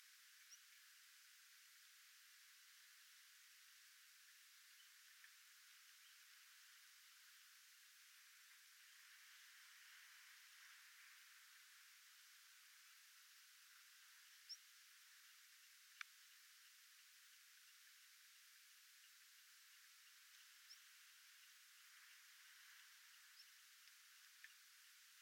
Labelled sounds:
Black Redstart (Phoenicurus ochruros)
- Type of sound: nocturnal flight call
- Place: Albussac, Corrèze, Nouvelle-Aquitaine, France
- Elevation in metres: 500
- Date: 2021-03-25 02:54